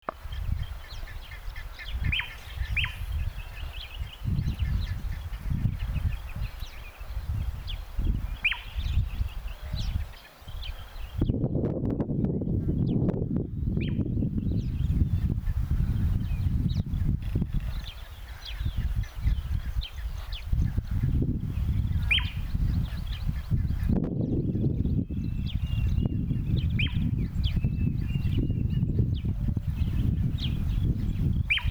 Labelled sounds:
Crimson-breasted Shrike (Laniarius atrococcineus)
- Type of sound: call
- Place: Bush clump, Armika, Wesselsbron, Free State, South Africa
- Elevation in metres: 1300
- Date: 2019-10-23 09:30